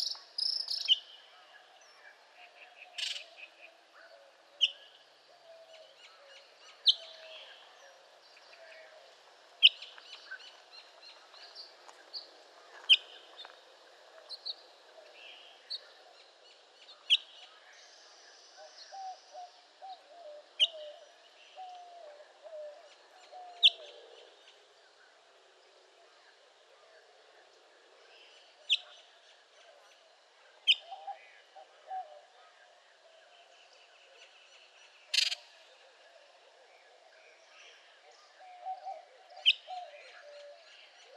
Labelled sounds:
Streak-backed Oriole (Icterus pustulatus)
- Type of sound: call